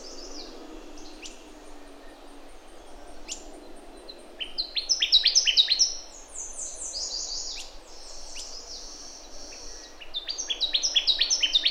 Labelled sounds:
Connecticut Warbler (Oporornis agilis)
- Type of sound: song